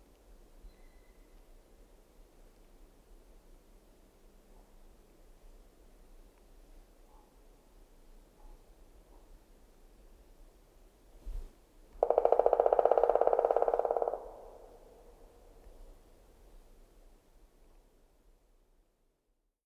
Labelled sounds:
Black Woodpecker (Dryocopus martius)
- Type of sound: drumming